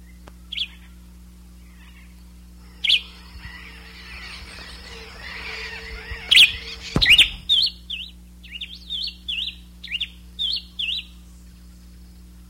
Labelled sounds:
Fawn-breasted Wren (Cantorchilus guarayanus)